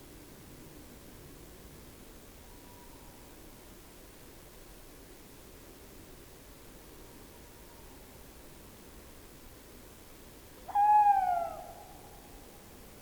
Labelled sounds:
Tawny Owl (Strix aluco)
- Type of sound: song